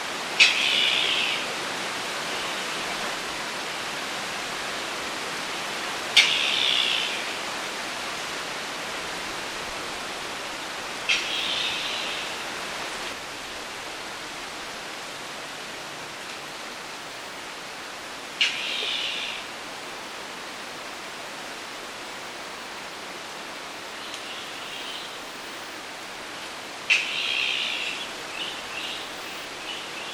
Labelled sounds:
Purple-winged Roller (Coracias temminckii)
- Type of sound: song